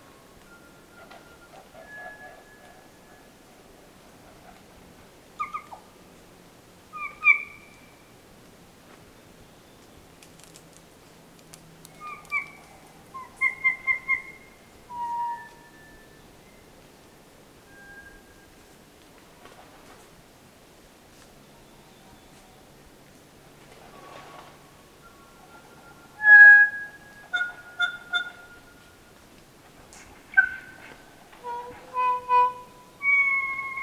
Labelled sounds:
North Island Kokako (Callaeas wilsoni)